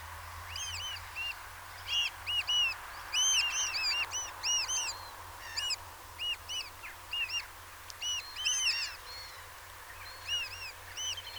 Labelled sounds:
Eurasian Oystercatcher (Haematopus ostralegus)
- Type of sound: call
- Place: Great Britain (near Edinburgh), Edinburgh, Scotland, United Kingdom
- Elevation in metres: 10
- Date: 2009-07-24 18:22